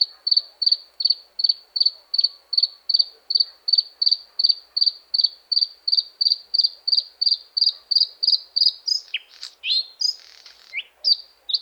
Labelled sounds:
Bluethroat (Luscinia svecica)
- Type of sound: song